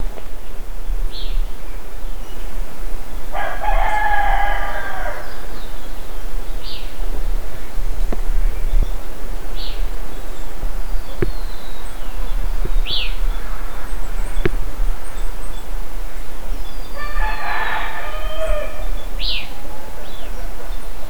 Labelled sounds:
Mountain Elaenia (Elaenia frantzii)
- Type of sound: call
- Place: Vereda Alfaro, San Mateo, Boyacá, Colombia
- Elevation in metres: 2400
- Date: 2019-07-06 6:33